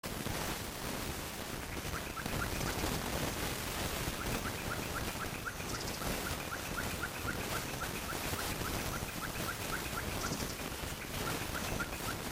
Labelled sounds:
Little Greenbul (Eurillas virens)
- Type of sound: call, song
- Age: adult
- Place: Serra Vamba, Quitexe, Uíge, Angola
- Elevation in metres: 600
- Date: 2019-10-01 12:00
- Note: I am sorry for the static... unaltered recording in heavily logged primary rainforest